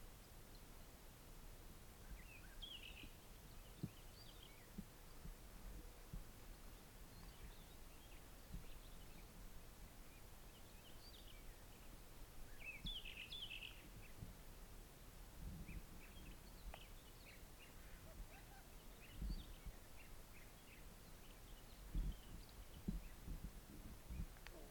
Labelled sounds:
Hume's Wheatear (Oenanthe albonigra)
- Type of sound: song